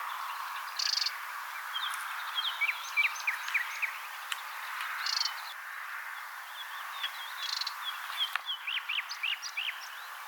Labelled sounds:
Menetries's Warbler (Curruca mystacea)
- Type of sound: song
- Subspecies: turcmenica
- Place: Bazarchi, Qorovulbozor tumani, Buxoro Viloyati, Uzbekistan
- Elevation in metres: 260
- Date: 2023-05-11 07:40